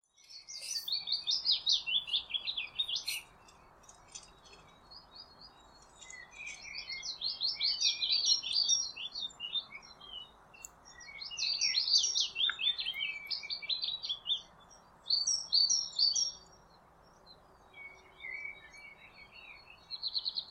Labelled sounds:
Willow Warbler (Phylloscopus trochilus)
- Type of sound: song
- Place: Handschuhsheimer Feld, (near Heidelberg), Baden-Württemberg, Germany
- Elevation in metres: 110
- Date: 2023-04-27 10:47